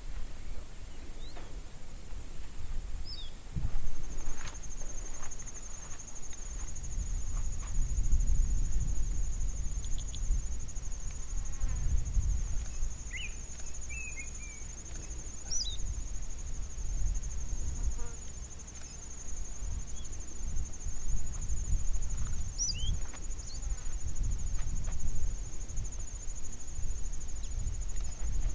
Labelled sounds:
Ibera Seedeater (Sporophila digiacomoi)